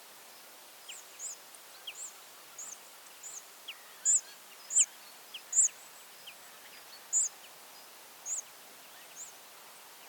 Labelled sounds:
Hawfinch (Coccothraustes coccothraustes)
- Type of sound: flight call
- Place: Essen, Antwerpen, Vlaanderen, Belgium
- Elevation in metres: 30
- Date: 2018-10-14 00:00